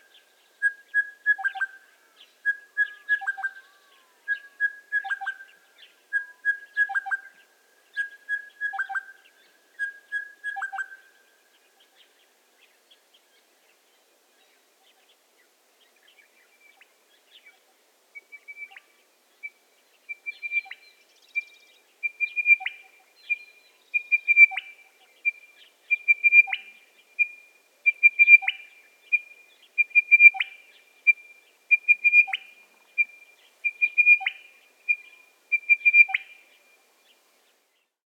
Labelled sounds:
Crested Bellbird (Oreoica gutturalis)
- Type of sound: song